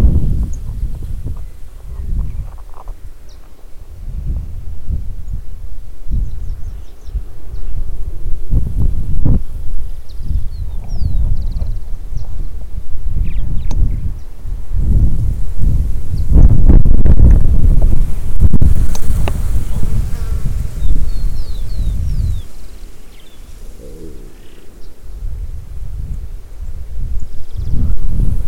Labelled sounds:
Greater Yellow Finch (Sicalis auriventris)
- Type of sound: song